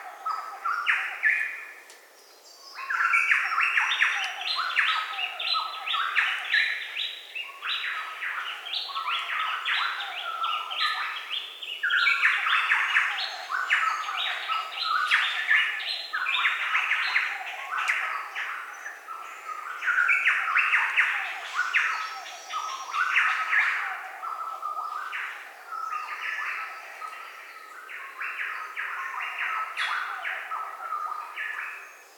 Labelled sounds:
Chowchilla (Orthonyx spaldingii)
- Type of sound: song